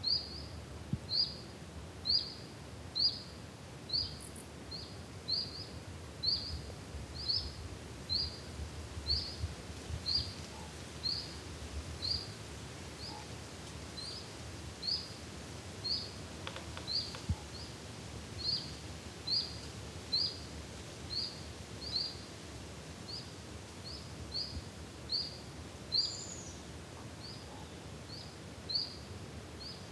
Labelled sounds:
Common Chiffchaff (Phylloscopus collybita)